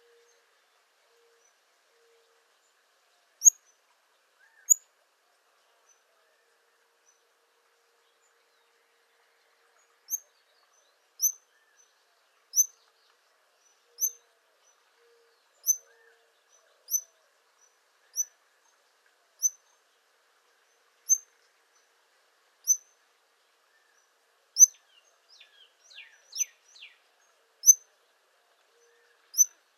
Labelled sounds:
Blue-throated Mountaingem (Lampornis clemenciae)
- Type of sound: song